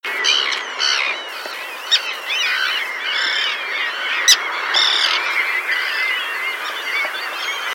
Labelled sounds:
Common Tern (Sterna hirundo)
- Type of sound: call, flight call
- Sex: female, male
- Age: adult
- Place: Lake Prestvannet, Tromsø, Troms, Norway
- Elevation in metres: 100
- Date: 2019-06-24 06:00